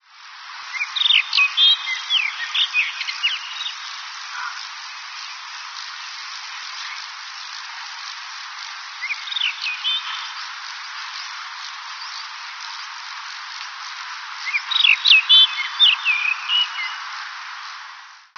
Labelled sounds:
Common Rock Thrush (Monticola saxatilis)
- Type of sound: song
- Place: Frontera del Portalet, Huesca, Aragon, France
- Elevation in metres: 2200
- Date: 2013-08-05 09:00
- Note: In steep zone of meadows and rocky blocks. Probably Oenanthe oenanthe, abounding on the site. Other species on the zone : Monticola saxatilis, Saxicola rubicola. Thank you in advance to help me. Bernard